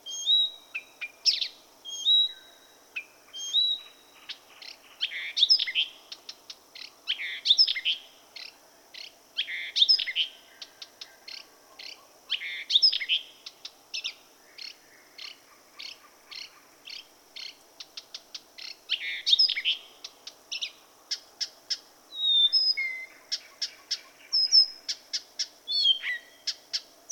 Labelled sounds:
Blyth's Reed Warbler (Acrocephalus dumetorum)